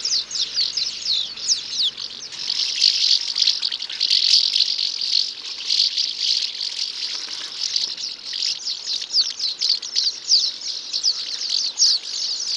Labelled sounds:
Common House Martin (Delichon urbicum)
- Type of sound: song